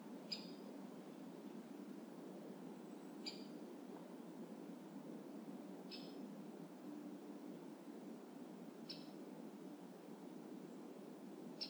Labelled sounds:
Great Spotted Woodpecker (Dendrocopos major)
- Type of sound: alarm call
- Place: Bobingen / Schwettinger -in Bayern, Germany
- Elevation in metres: 516
- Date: 2018-11-19